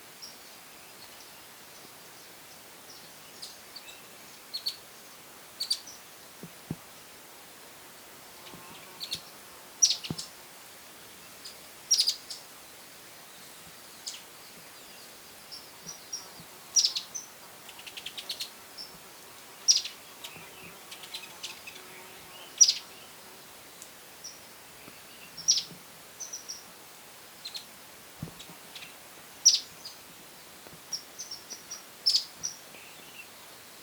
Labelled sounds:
Reunion Olive White-eye (Zosterops olivaceus)
- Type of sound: call